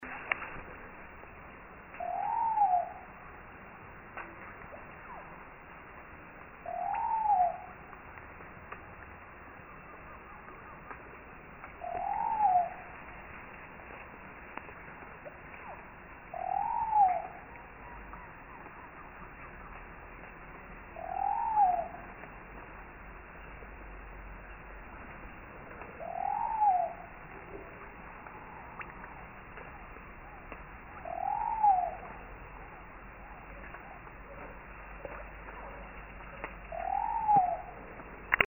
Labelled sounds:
Ruddy Pigeon (Patagioenas subvinacea)
- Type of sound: call
- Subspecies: ogilviegranti
- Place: Finca Las Delicias - Valparaíso, Caquetá, Colombia
- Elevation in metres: 240
- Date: 2021-04-02 10:00
- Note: Perchado sobre árbol a borde de bosque secundario , día gris , ave vocaliza con frecuencia por mas o menos 10 minutos